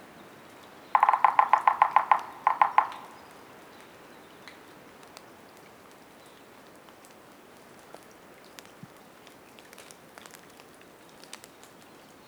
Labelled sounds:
Yellow-bellied Sapsucker (Sphyrapicus varius)
- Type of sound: drumming